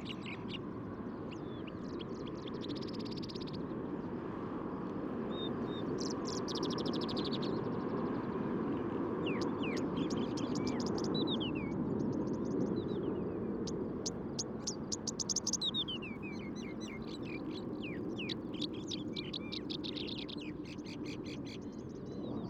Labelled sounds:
Singing Bush Lark (Mirafra cantillans)
- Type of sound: song